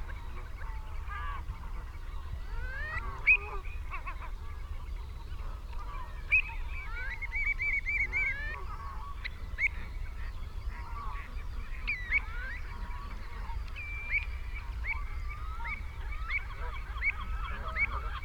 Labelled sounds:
Pied Avocet (Recurvirostra avosetta)
- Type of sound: call